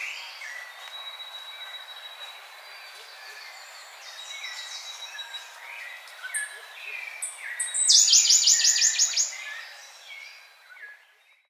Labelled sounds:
White-eared Ground Sparrow (Melozone leucotis)
- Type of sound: song